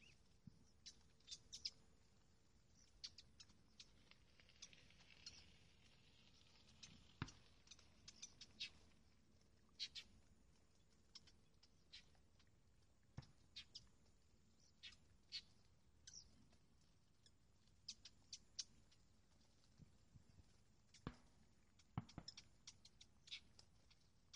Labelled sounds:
Black-headed Weaver (Ploceus melanocephalus)